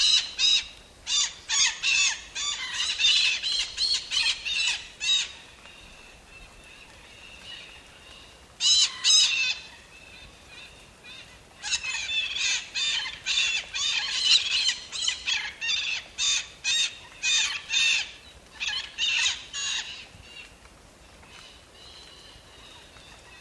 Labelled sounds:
Golden-plumed Parakeet (Leptosittaca branickii)
- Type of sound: call